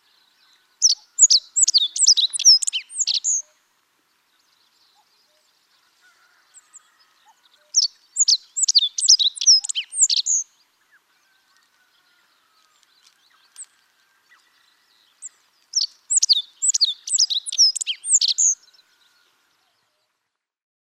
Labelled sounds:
Godlewski's Bunting (Emberiza godlewskii)
- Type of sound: song